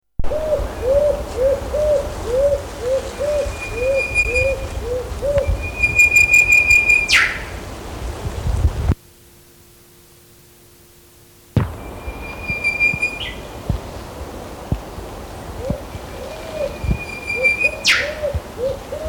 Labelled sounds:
Tongan Whistler (Pachycephala jacquinoti)
- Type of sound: song
- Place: Mount Talau National Park, Vava'u Island, Tonga
- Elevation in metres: 50
- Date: 2010-09-12